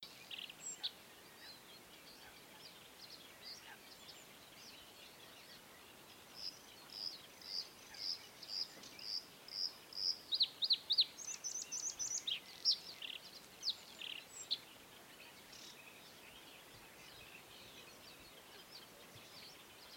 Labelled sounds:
Bluethroat (Luscinia svecica)
- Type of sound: song
- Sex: male
- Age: adult
- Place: Belval-en-Argonne, Marne, Grand Est, France
- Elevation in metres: 160
- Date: 2020-05-24 09:30